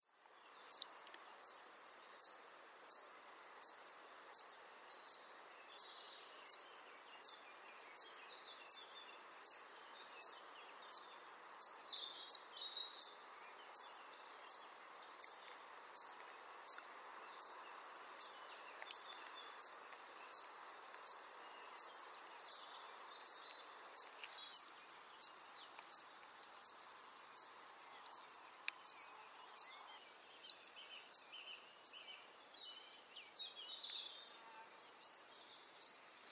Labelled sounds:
Zitting Cisticola (Cisticola juncidis)
- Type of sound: call
- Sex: male
- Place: Pinhal da Gelfa (near Vila Praia de Âncora), Caminha, Viana do Castelo, Portugal
- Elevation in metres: 10
- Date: 2022-05-21 12:01